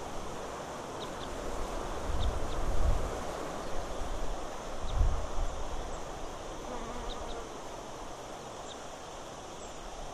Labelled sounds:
Red Crossbill (Loxia curvirostra)